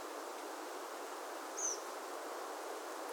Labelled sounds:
Tree Pipit (Anthus trivialis)
- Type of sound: call, flight call, nocturnal flight call
- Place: tuin Guus, Laplacestraat Amsterdam, Netherlands
- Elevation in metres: 0
- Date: 2021-10-09 06:07